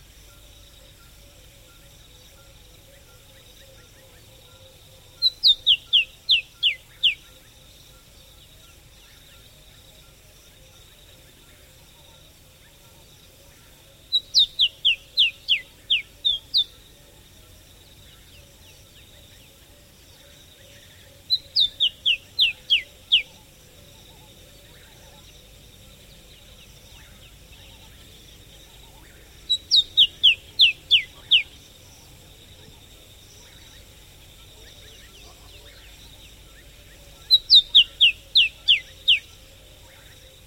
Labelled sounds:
Splendid Sunbird (Cinnyris coccinigastrus)
- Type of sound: song